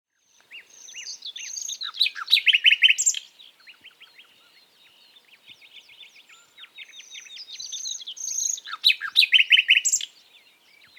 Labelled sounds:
Common Nightingale (Luscinia megarhynchos)
- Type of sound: song
- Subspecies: africana
- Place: Darkesh, Maneh Va Samalqan, North Khorasan Province, Iran
- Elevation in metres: 1200
- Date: 2022-04-30 08:00